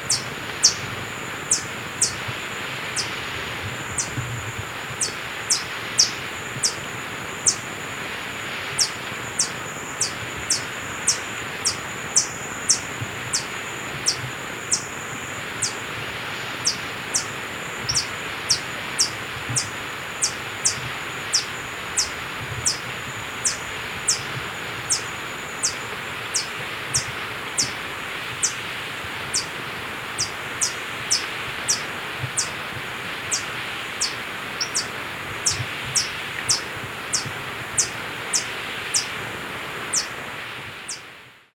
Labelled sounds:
Tooth-billed Hummingbird (Androdon aequatorialis)
- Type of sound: call